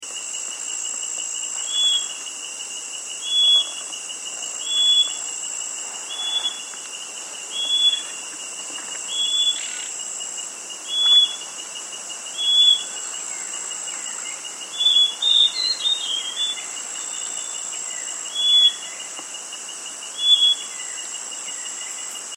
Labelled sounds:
Forest Robin (Stiphrornis erythrothorax)
- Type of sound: call
- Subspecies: erythrothorax
- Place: Asemkrom, Aowin/Suaman, Western, Ghana
- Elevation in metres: 100
- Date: 2014-02-26 14:30